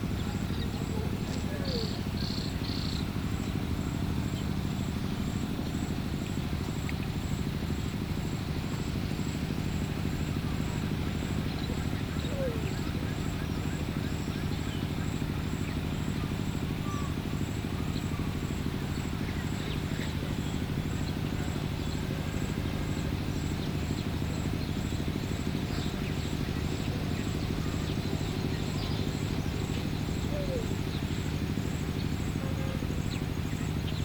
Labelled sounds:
Northern White-faced Owl (Ptilopsis leucotis)